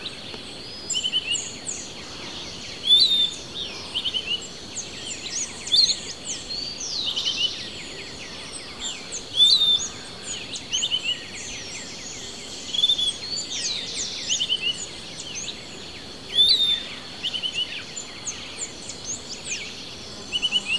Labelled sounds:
Piratic Flycatcher (Legatus leucophaius)
- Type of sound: song